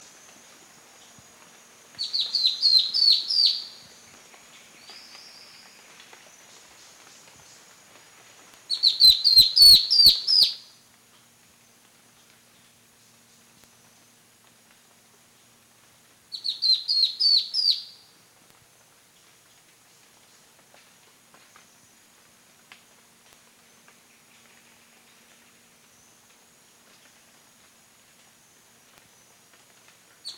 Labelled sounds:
Black-throated Antbird (Myrmophylax atrothorax)
- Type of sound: song
- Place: km 88 area, Bolivar, Venezuela
- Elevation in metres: 100
- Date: 2002-07-25 07:00
- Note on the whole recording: ID certainty 100%. (Archiv. tape 152 side B track 5 seq. A)